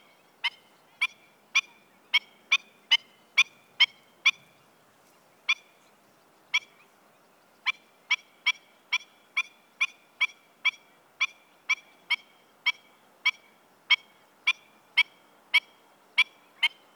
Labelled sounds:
Black-winged Stilt (Himantopus himantopus)
- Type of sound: call
- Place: Lake Pomorie, Bulgaria
- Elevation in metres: 0
- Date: 2022-05-13 09:50